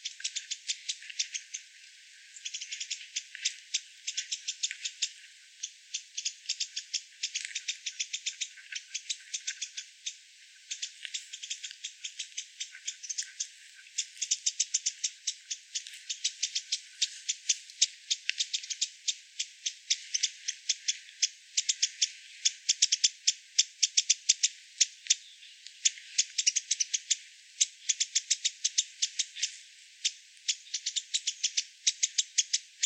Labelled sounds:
Cetti's Warbler (Cettia cetti)
- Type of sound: alarm call